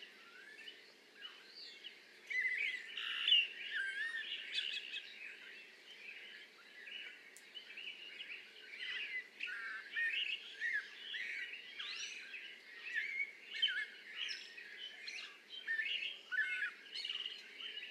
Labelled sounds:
Rufous-backed Thrush (Turdus rufopalliatus)
- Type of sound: song